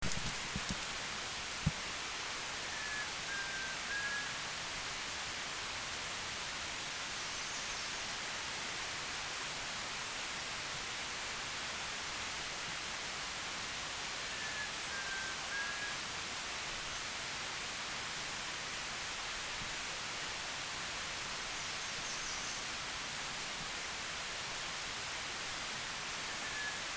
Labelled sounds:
Chestnut-crowned Antpitta (Grallaria ruficapilla)
- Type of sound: song
- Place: Reserva La Romera, Sabaneta, Antioquia, Colombia
- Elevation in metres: 1900
- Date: 2014-02-23 07:11
- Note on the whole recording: Close to a creek